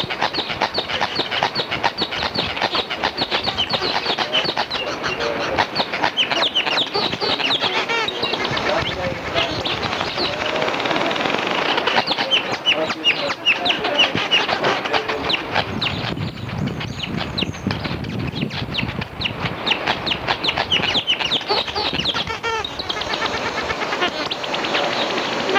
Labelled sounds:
Cape Weaver (Ploceus capensis)
- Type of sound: song